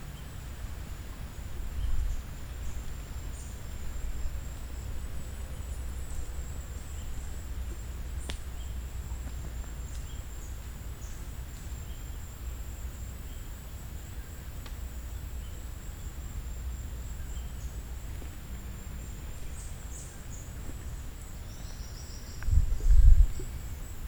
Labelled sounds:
White-browed Gnatcatcher (Polioptila bilineata)